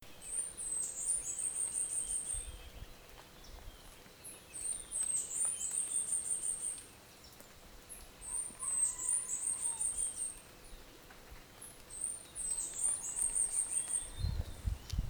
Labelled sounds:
Chestnut-capped Brushfinch (Arremon brunneinucha)
- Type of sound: song
- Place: Mirador Cerro Verde, Santa Elena, Colombia
- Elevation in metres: 2700
- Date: 2017-10-31 06:00